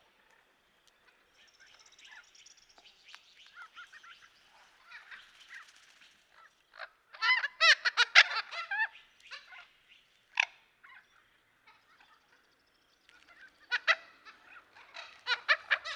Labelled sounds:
Maroon-fronted Parrot (Rhynchopsitta terrisi)
- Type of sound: call